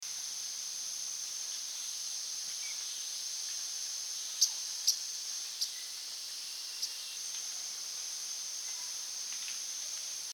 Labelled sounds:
Yellow-vented Flowerpecker (Dicaeum chrysorrheum)
- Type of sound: flight call
- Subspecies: chrysorrheum
- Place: Taman Negara: Merapoh entrance road, Pahang, Malaysia
- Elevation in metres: 180
- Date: 2016-08-25 16:35